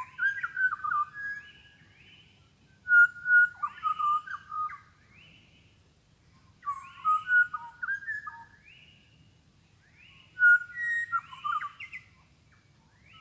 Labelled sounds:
Pied Butcherbird (Cracticus nigrogularis)
- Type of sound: dawn song